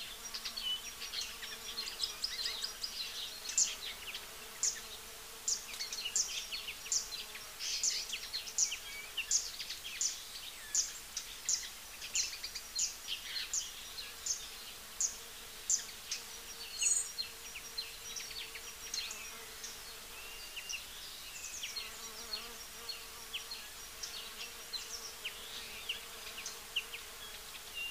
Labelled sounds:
Common Linnet (Linaria cannabina)